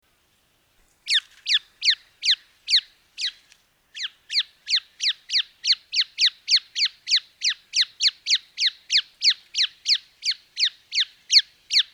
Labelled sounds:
Yellow-plumed Honeyeater (Ptilotula ornata)
- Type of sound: call
- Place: Gluepot, South Australia, Australia
- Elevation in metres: 70
- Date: 2016-01-15 18:40
- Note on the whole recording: calls from one of a small group of this species moving high through tall, open, sandy mallee